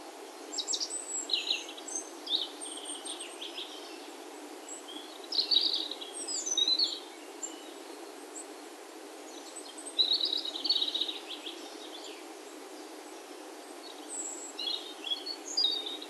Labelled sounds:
European Robin (Erithacus rubecula)
- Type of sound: song